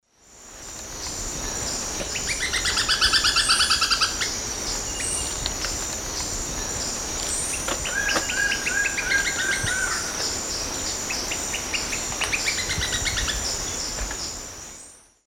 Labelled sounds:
Rufous-tailed Foliage-gleaner (Anabacerthia ruficaudata)
- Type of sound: song
- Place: Napo: Río Hollín 17 road km NE Archidona, Ecuador
- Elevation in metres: 750